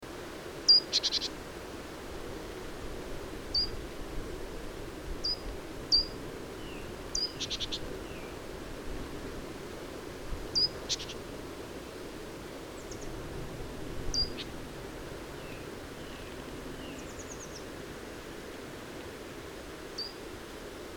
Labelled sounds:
Great Tit (Parus major)
- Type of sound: call, imitation
- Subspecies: major
- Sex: male
- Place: Warszawa (near Warsaw), Warszawa, Masovian Voivodeship, Poland
- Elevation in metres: 80
- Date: 2013-03-26 11:40
- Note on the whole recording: Mimicry of Short-toed Treecreeper (Certhia brachydactyla barchydactyla) in misdirected reaction to Blue Tit